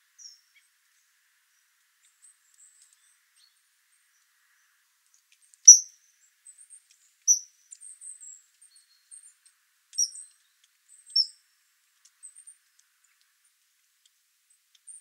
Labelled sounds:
Common Kingfisher (Alcedo atthis)
- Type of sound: call